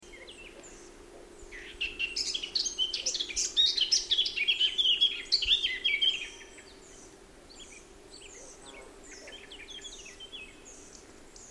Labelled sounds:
Eurasian Blackcap (Sylvia atricapilla)
- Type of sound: song
- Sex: male
- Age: adult
- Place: Lagoíña do Carreirón, Illa de Arousa, Pontevedra, Galicia, Spain
- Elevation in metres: 10
- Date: 2021-07-25 09:00